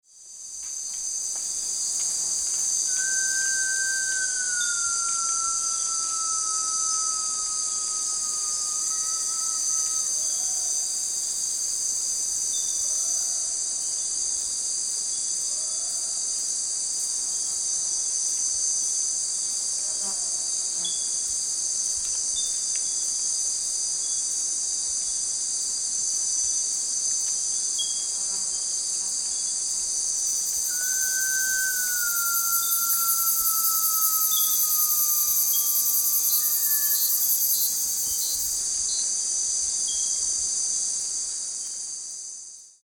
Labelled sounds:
White-winged Potoo (Nyctibius leucopterus)
- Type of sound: song
- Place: Régina, Montagne tortue, French Guiana
- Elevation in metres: 60
- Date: 2010-09-15